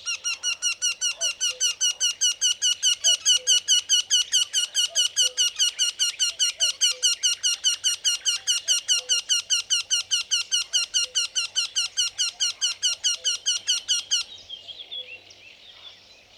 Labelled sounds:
Eurasian Wryneck (Jynx torquilla)
- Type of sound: song